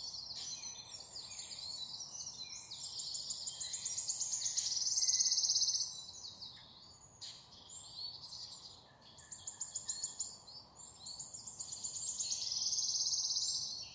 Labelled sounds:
Wood Warbler (Phylloscopus sibilatrix)
- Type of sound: song